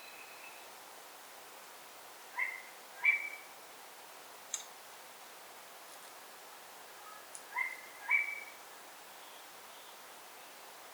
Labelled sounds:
Tawny Owl (Strix aluco)